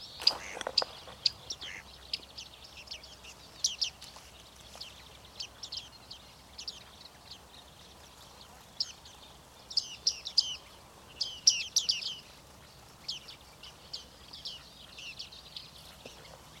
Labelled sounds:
Bearded Reedling (Panurus biarmicus)
- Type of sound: call, flight call
- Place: Laguna de Pitillas, Navarre, Navarre, Spain
- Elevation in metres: 360
- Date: 2022-07-03 10:30